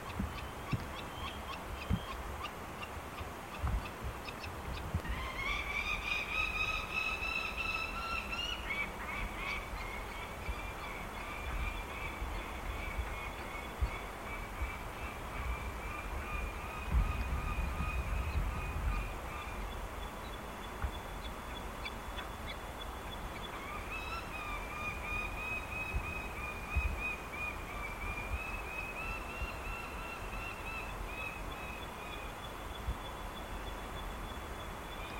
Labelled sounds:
Lanner Falcon (Falco biarmicus)
- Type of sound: call
- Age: adult, juvenile
- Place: Makana Local Municipality, Western District, Eastern Cape, South Africa
- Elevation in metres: 170
- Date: 2020-10-07 10:30